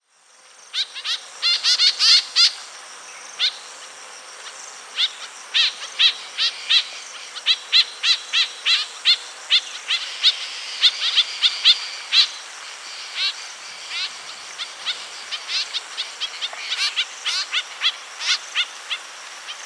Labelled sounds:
Ashy Woodswallow (Artamus fuscus)
- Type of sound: flight call, song
- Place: Huay Laeng Royal Project, Wiang Kaen District, Chiang Rai, Thailand
- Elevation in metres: 950
- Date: 2023-05-21 08:15